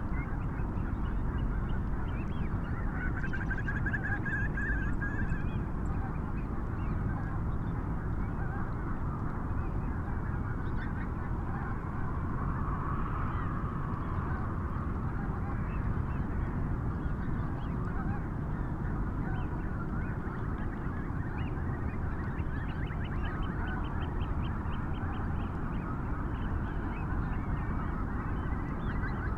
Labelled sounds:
Pink-footed Goose (Anser brachyrhynchus)